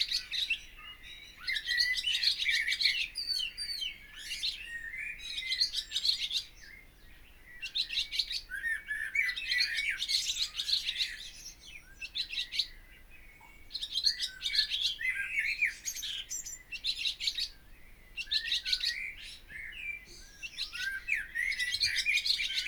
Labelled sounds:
Barn Swallow (Hirundo rustica)
- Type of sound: song